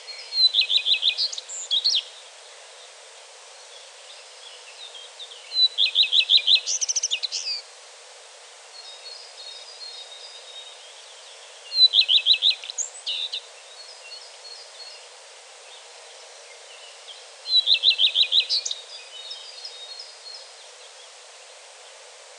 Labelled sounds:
Common Redstart (Phoenicurus phoenicurus)
- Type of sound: song